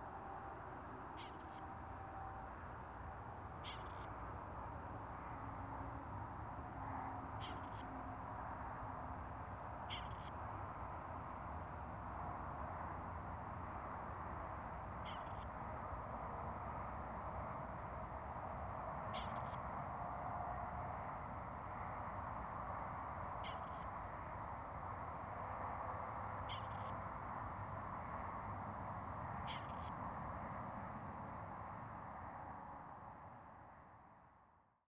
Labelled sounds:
Grey Partridge (Perdix perdix)
- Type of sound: song